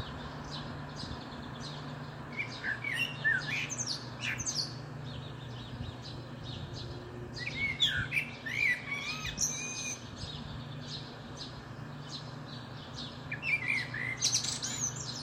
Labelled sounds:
Common Blackbird (Turdus merula)
- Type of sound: song